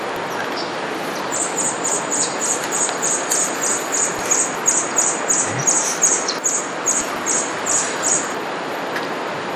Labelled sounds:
Planalto Hermit (Phaethornis pretrei)
- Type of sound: song
- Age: adult
- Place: Alto Paraíso de Goiás, Alto Paraíso de Goiás, Goiás, Brazil
- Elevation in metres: 1200
- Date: 2021-06-24 7:06